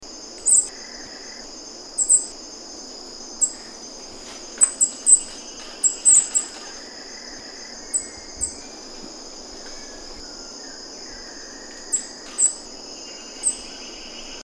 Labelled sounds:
Yellow-capped Pygmy Parrot (Micropsitta keiensis)
- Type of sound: call
- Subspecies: chloroxantha
- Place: Selat Sagawin, Batanta, Raja Ampat, West Papua, Indonesia
- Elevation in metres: 340
- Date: 2013-07-31 07:36
- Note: A pair close to a nest, sitting facing downwards on the upper part of a sloping tree trunk and calling. Same individual(s) as in XC163280